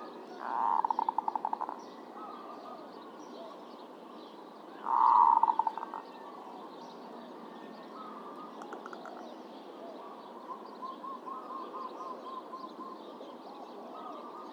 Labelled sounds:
Zebra Dove (Geopelia striata)